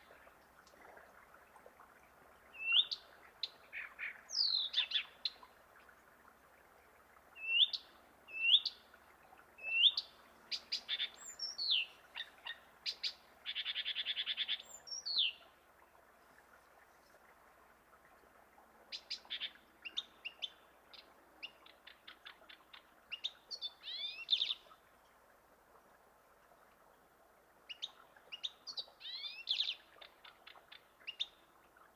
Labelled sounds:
Blyth's Reed Warbler (Acrocephalus dumetorum)
- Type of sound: song